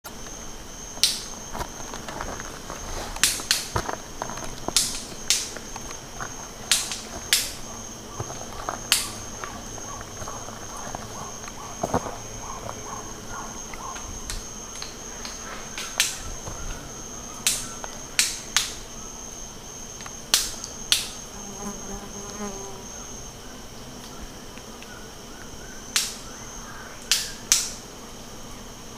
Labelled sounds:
Rufous-vented Ground Cuckoo (Neomorphus geoffroyi)
- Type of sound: beak snaps
- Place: Estação de Pesquisa do Canguçu - Pium - Tocantins State, Brazil
- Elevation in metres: 177
- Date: 2011-07-30
- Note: NOT SEEN and NOT 100% Sure! The “creature” was very close but the vegetation was too dense. I didn’t see it, but can’t imagine another species. I decided to post at least to alert birders visiting the region